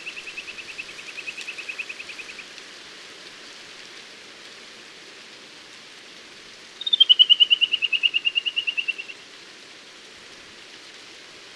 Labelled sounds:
Point-tailed Palmcreeper (Berlepschia rikeri)
- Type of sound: song